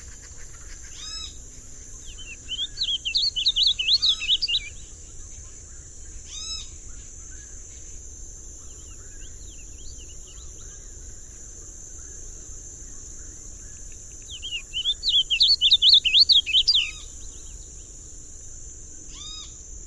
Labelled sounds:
Grey-crowned Yellowthroat (Geothlypis poliocephala)
- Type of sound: song